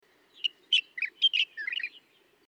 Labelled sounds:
Light-vented Bulbul (Pycnonotus sinensis)
- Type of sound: song
- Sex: male
- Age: adult
- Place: Luojing Water Conservation Forest, Shanghai, China
- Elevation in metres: 0
- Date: 2021-11-28 06:42